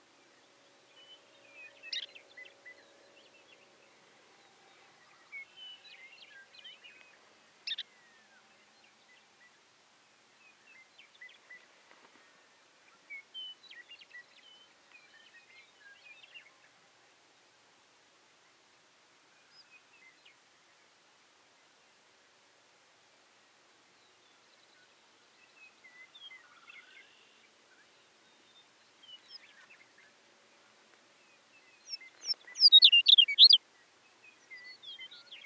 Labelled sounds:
Chestnut-collared Longspur (Calcarius ornatus)